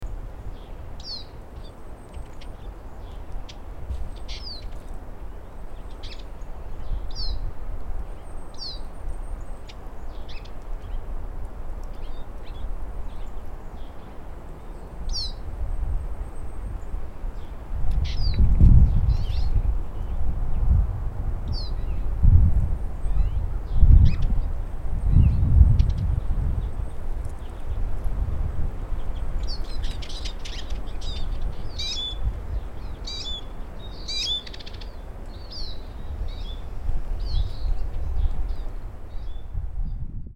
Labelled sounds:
Eurasian Siskin (Spinus spinus)
- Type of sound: call
- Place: Gmina Lipowiec Kościelny, mławski, mazowieckie, Poland
- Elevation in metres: 160
- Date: 2014-03-10 11:00